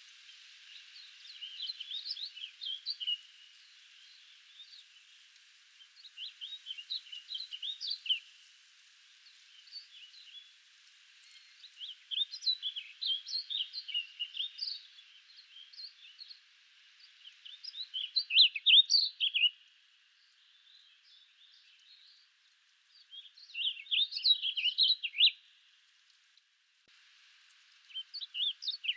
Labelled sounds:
Warbling Vireo (Vireo gilvus)
- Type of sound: song